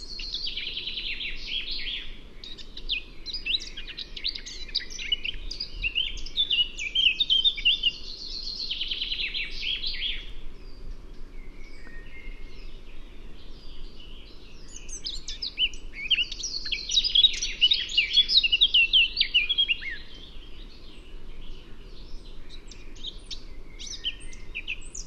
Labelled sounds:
Eurasian Blackcap (Sylvia atricapilla)
- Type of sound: song